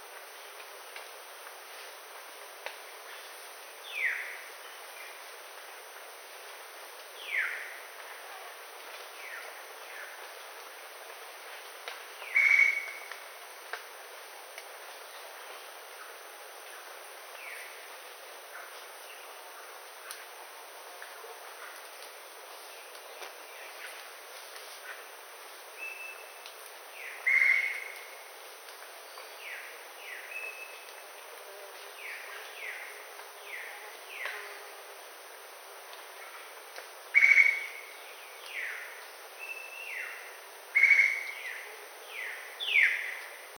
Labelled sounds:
Cayenne Jay (Cyanocorax cayanus)
- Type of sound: call